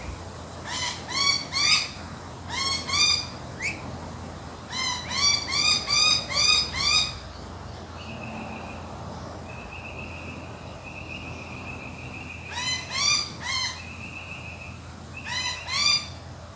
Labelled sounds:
Blue-faced Honeyeater (Entomyzon cyanotis)
- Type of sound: alarm call
- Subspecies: cyanotis
- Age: adult
- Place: Aspley, Brisbane City, Queensland, Australia
- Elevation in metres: 30
- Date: 2020-05-17 13:52
- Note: mobbing call